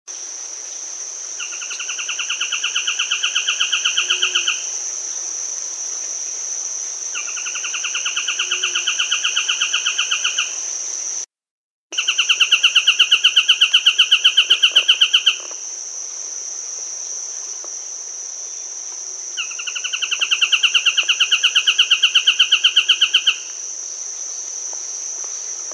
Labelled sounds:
Narino Tapaculo (Scytalopus vicinior)
- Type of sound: song
- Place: Tandayapa Bird Lodge, Pichincha, Ecuador
- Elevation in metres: 2000
- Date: 2002-11-24 00:00